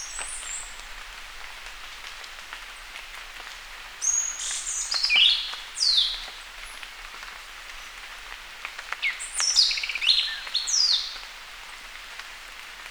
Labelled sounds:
Pale-eyed Thrush (Turdus leucops)
- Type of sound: song
- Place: Napo: 'Cabañas San Isidro', 1-2 km SW Cosanga, Ecuador
- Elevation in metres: 2100
- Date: 2024-03-10 15:26